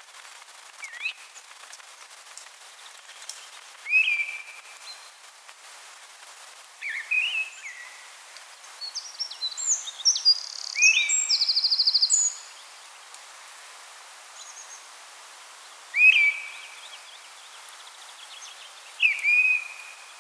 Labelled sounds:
Mistle Thrush (Turdus viscivorus)
- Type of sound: song